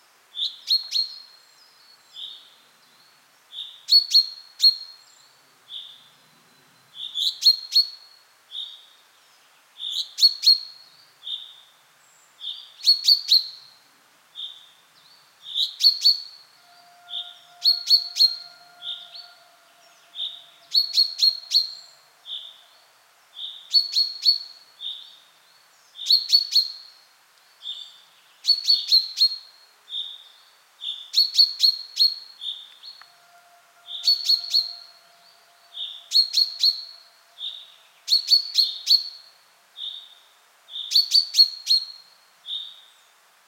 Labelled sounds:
Common Chaffinch (Fringilla coelebs)
- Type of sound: call
- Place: Garmisch-Partenkirchen, Oberbayern, Bayern, Germany
- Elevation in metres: 1000
- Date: 2016-04-01 12:00